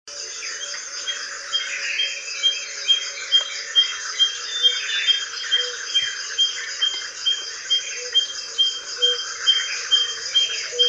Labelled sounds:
West African Wattle-eye (Platysteira hormophora)
- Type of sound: song
- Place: feeder road to Sushen Forest, Ghana
- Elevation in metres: 135
- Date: 2016-01-17 06:37